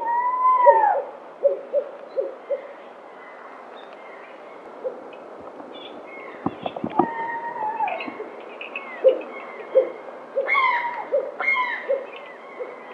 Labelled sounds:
Mottled Owl (Strix virgata)